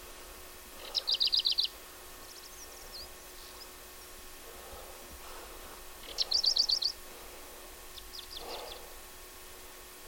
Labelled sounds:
Tickell's Leaf Warbler (Phylloscopus affinis)
- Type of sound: song
- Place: Haixi, Qinghai, China
- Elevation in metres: 3300
- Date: 2014-07-05 09:00